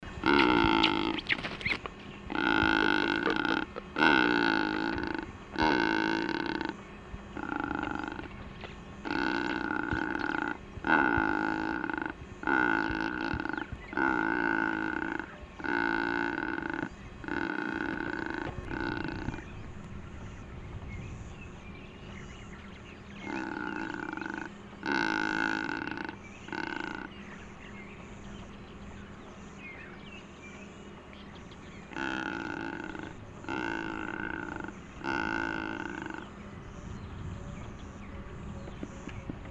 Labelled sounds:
Secretarybird (Sagittarius serpentarius)
- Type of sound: call
- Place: Samburu National Reserve, Samburu County, Kenya
- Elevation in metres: 950
- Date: 2018-11-18 08:39
- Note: Calling whilst walking with another individual about 100m away